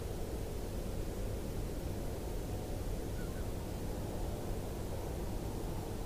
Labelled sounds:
Greater White-fronted Goose (Anser albifrons)
- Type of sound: nocturnal flight call
- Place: Roosendaal, Roosendaal, Noord-Brabant, Netherlands
- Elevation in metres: 10
- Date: 2020-03-17 00:48
- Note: Nachtgeluiden. Opname is niet aangepast